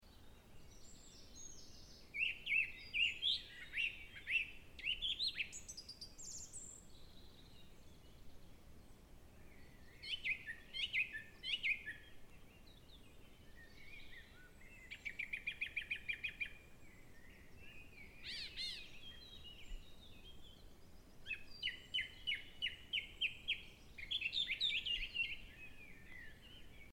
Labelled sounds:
Song Thrush (Turdus philomelos)
- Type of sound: song
- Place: Tierras Altas (near San Pedro Manrique), Soria, Castile and León, Spain
- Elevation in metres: 1100
- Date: 2014-05-21 07:00
- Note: Recorded in a wooded valley. Thanks!